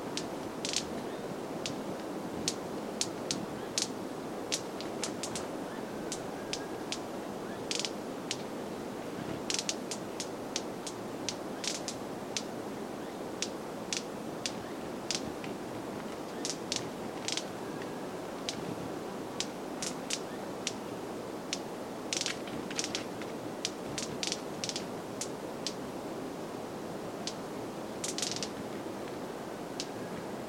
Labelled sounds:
Rufous-headed Pygmy Tyrant (Pseudotriccus ruficeps)
- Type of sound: song